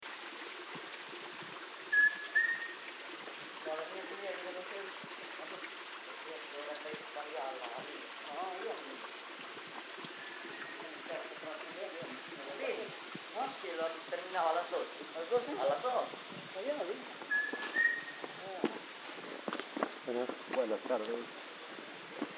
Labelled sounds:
Rufous-breasted Antthrush (Formicarius rufipectus)
- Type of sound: song
- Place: Within hour walk, down Plataforma, San Martin, Peru
- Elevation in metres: 1500
- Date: 2013-09-20 16:17
- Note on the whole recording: Hour walk under Plataforma. High-pass 300Hz, volume up, babbling